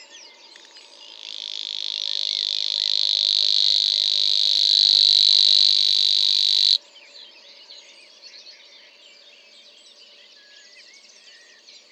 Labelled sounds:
Savi's Warbler (Locustella luscinioides)